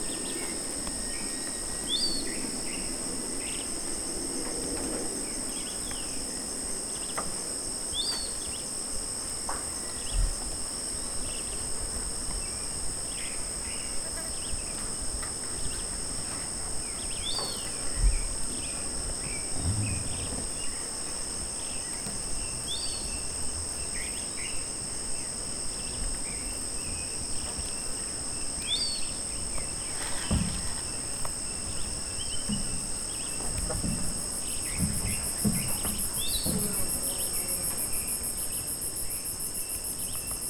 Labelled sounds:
Piratic Flycatcher (Legatus leucophaius)
- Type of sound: song
- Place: Parque Nacional Iguazú: Ruta 101, Argentina
- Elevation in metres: 220
- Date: 2022-12-09 10:36